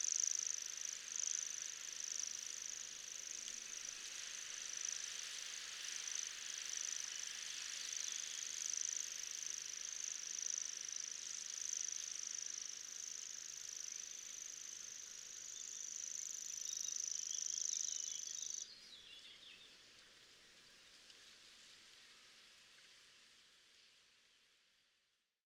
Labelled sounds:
Common Grasshopper Warbler (Locustella naevia)
- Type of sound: song